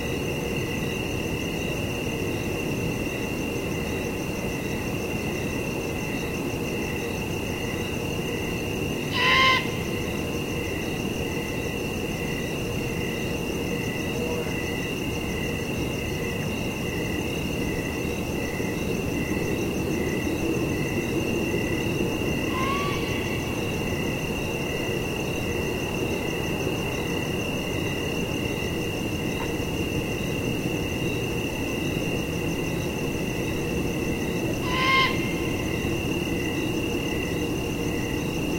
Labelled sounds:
Great Horned Owl (Bubo virginianus)
- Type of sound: begging call